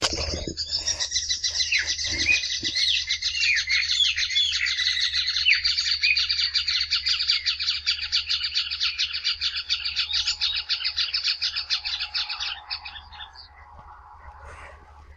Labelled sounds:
Rufous-fronted Thornbird (Phacellodomus rufifrons)
- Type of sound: song
- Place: Ribeirão Cristal, Cristalina-Goiás, Brazil
- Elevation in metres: 900
- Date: 2013-08-24 16:30
- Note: Casal construiu seu ninho no quintal da sede da fazenda dentro de uma extensa plantação de soja e milho